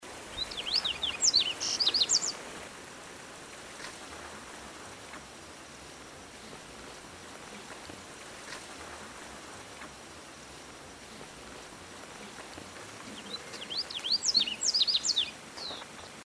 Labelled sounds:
Yellow-bellied Seedeater (Sporophila nigricollis)
- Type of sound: song
- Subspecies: nigricollis
- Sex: male
- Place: Pava Negra Nature Reserve - Florencia, Caquetá., Colombia
- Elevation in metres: 1400
- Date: 2021-01-27 11:30